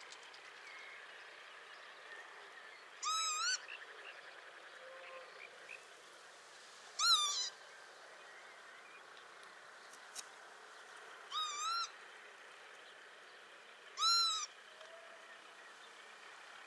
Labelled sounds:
Northern Lapwing (Vanellus vanellus)
- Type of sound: call